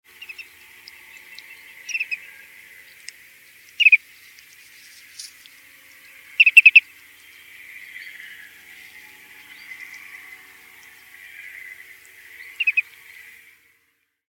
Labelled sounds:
Ruddy Turnstone (Arenaria interpres)
- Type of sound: flight call
- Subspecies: interpres
- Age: juvenile
- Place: Gmina Baranów (near Baranów), powiat grodziski, Mazowieckie, Poland
- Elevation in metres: 90
- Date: 2021-08-27 21:00